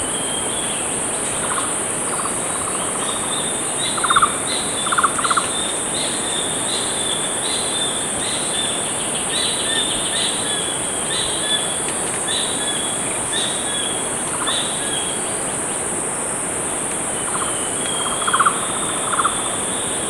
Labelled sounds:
Collared Kingfisher (Todiramphus chloris)
- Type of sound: call
- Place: Gunung Gede National Park, Java, Indonesia
- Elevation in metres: 1500
- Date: 1996-04-03